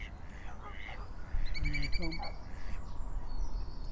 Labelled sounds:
Eurasian Whimbrel (Numenius phaeopus)
- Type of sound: flight call
- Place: Great Britain, Derbyshire, England, United Kingdom
- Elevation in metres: 200
- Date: 2021-05-09 11:30